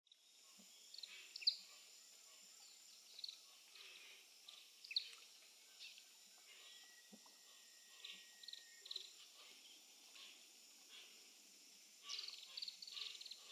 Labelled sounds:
White-banded Swallow (Atticora fasciata)
- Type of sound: call, flight call
- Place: ARCC, Madre de Dios, Peru
- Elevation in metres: 240
- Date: 2013-03-01 06:54
- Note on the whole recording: A small group of 15 individuals; some vocalizing in flight and most of them are calling from a perch over the lake